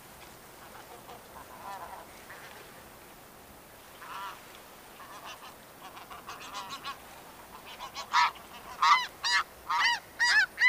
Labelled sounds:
Snow Goose (Anser caerulescens)
- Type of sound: flight call